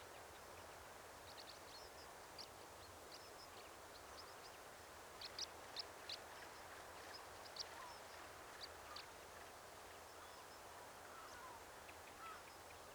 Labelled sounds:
Meadow Pipit (Anthus pratensis)
- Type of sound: flight call
- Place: Armorique Natural Regional Park (near Ouessant), Finistère, Bretagne, France
- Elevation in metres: 30
- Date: 2018-10-30 09:00